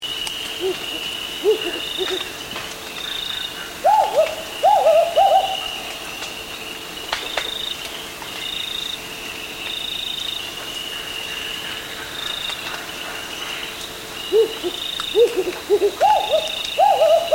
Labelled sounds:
African Wood Owl (Strix woodfordii)
- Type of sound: Song
- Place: Ndundulu, Udzungwa Mts, Iringa Region, Tanzania
- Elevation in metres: 1880
- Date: 2007-03-11 05:44
- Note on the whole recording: Two individuals responding to each other call - duet-like. In background a mammal (tree hyrax) is heard